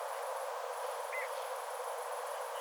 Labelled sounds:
Little Bittern (Ixobrychus minutus)
- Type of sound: flight call
- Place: Savigny-sur-Orge, Essonne, Île-de-France, France
- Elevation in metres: 50
- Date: 2018-08-31 22:00
- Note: 1 call in flight during night migration at 22h08